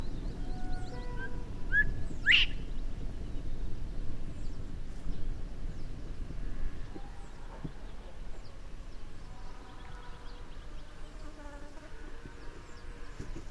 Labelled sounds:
Northern Bobwhite (Colinus virginianus)
- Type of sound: song
- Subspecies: graysoni
- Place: Presa de los carros, Cayehuacán, Axochiapan, Morelos, Mexico
- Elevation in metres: 1100
- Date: 2016-08-09 16:00